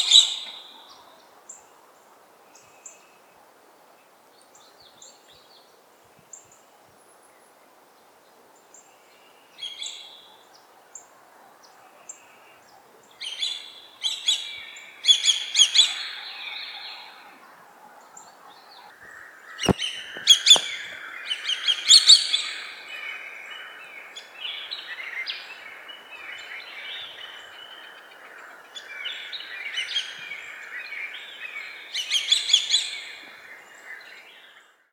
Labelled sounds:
Swallow-tailed Kite (Elanoides forficatus)
- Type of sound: call